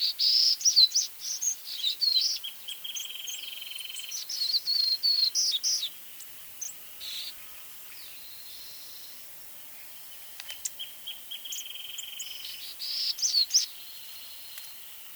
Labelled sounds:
Townsend's Warbler (Setophaga townsendi)